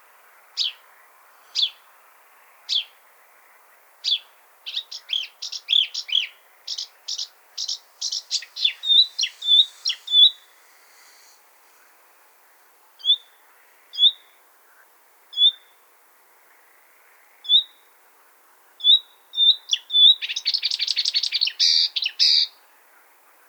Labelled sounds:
Marsh Warbler (Acrocephalus palustris)